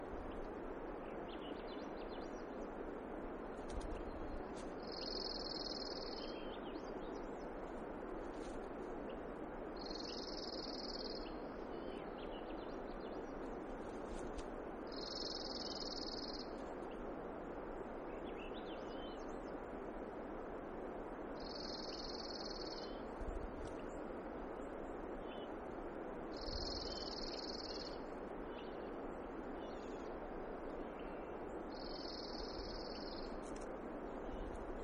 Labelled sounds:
Orange-crowned Warbler (Leiothlypis celata)
- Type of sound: song
- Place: Walker Lake North, Alaska, United States
- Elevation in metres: 214
- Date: 2014-07-01